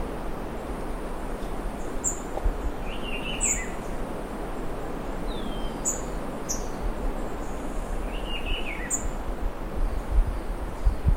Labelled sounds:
Vermilion Tanager (Calochaetes coccineus)
- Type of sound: call